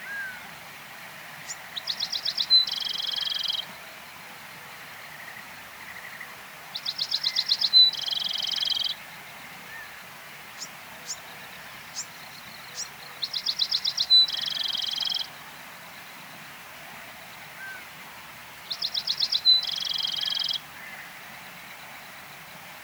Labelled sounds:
Bewick's Wren (Thryomanes bewickii)
- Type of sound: song